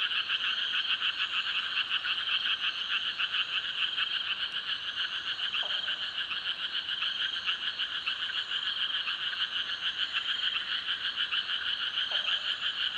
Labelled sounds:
Broad-palmed Frog (Litoria latopalmata)
- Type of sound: advertisement call